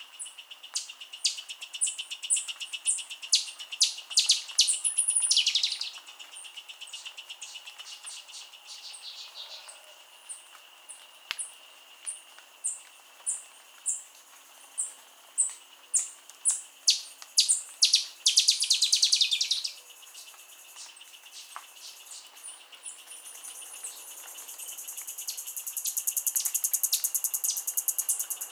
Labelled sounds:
Common Bush Tanager (Chlorospingus flavopectus)
- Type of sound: song